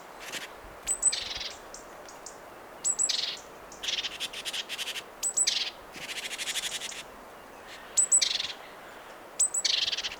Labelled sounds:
Great Tit (Parus major)
- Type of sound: alarm call